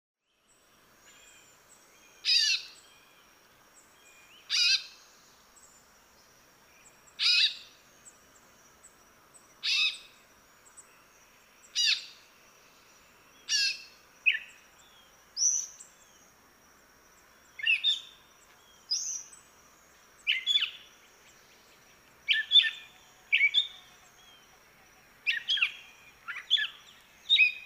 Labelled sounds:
Grey Catbird (Dumetella carolinensis)
- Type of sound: call, song
- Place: Merritt Island NWR, Dummitt Grove, Brevard County, Florida, United States
- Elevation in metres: 0
- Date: 2018-04-24 07:10